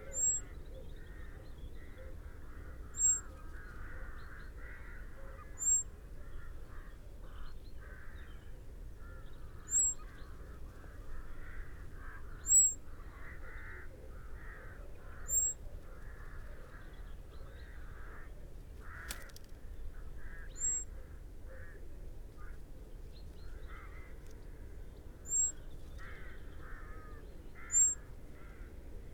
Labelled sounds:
Common Blackbird (Turdus merula)
- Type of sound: call